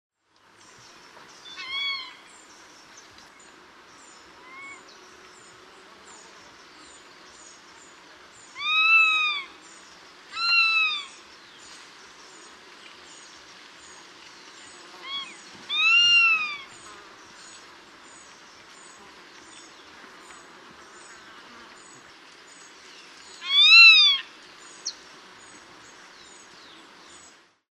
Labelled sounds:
Black-and-chestnut Eagle (Spizaetus isidori)
- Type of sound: Call
- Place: Chamicero del Perijá Proaves Reserve, Cesar, Colombia
- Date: 2021-11-12 09:30